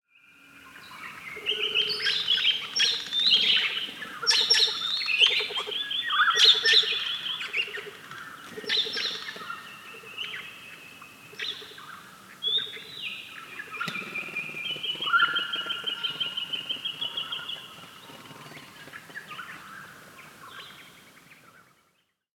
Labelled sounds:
Red-rumped Parrot (Psephotus haematonotus)
- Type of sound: call
- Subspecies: haematonotus
- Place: The Pilliga, New South Wales, Australia
- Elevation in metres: 320
- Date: 2020-06-27 09:00